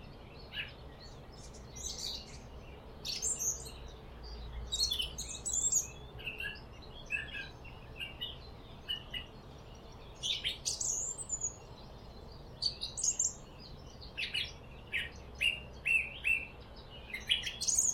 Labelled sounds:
Song Thrush (Turdus philomelos)
- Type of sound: song